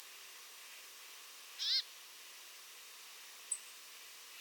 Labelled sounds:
Brambling (Fringilla montifringilla)
- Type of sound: nocturnal flight call
- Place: Plaça Vila VNG - Catalunya, Spain
- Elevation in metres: 20
- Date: 2021-11-05 02:14